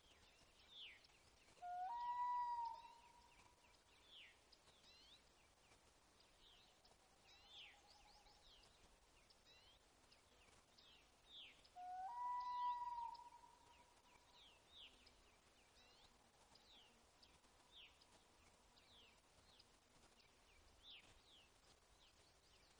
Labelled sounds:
Common Loon (Gavia immer)
- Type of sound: call